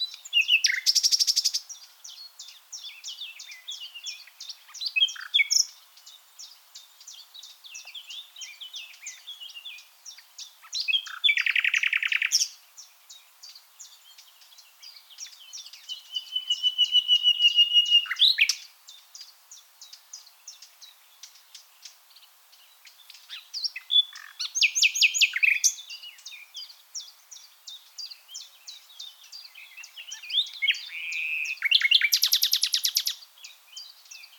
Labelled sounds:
Common Nightingale (Luscinia megarhynchos)
- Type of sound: song